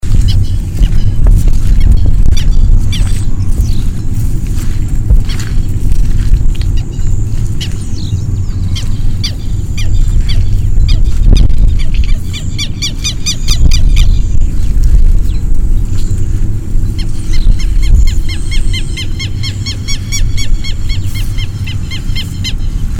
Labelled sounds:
Southern Lapwing (Vanellus chilensis)
- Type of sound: call
- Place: Albania (Guajira), Colombia
- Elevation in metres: 400
- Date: 2005-07-12 08:00